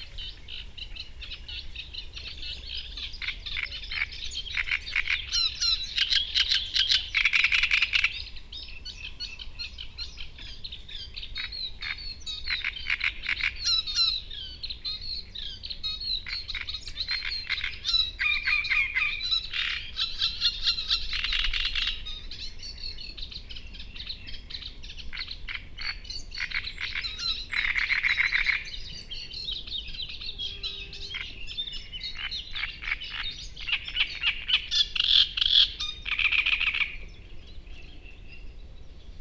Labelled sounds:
Great Reed Warbler (Acrocephalus arundinaceus)
- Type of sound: song